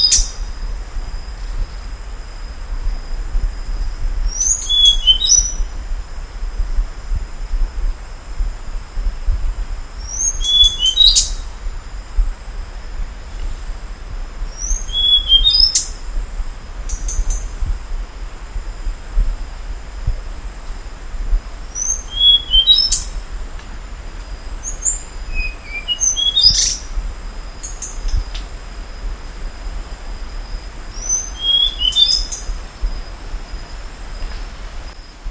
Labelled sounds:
Large Blue Flycatcher (Cyornis magnirostris)
- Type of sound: song